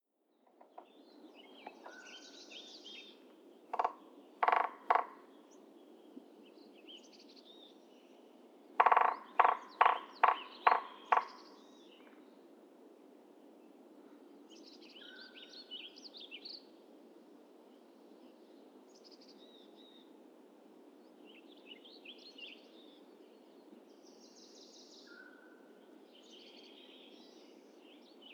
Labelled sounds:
Williamson's Sapsucker (Sphyrapicus thyroideus)
- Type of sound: call, drumming
- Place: Haskell Peak Road, Tahoe National Forest (near Calpine), Sierra, California, United States
- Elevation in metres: 2100
- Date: 2013-06-14 06:07
- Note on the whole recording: I mis-ID'd drumming as Red-breasted. Learned lesson: more than one picidae with irreg. drumming rhythm. Call at 0:58. Thx Dan and Paul